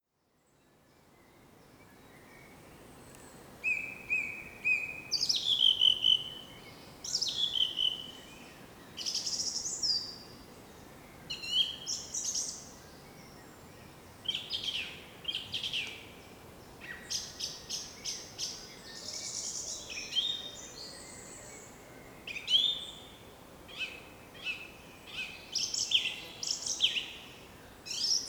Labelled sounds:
Song Thrush (Turdus philomelos)
- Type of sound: song
- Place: Naturpark Stromberg-Heuchelberg, Baden-Württemberg, Germany
- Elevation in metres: 340
- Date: 2017-06-27 17:15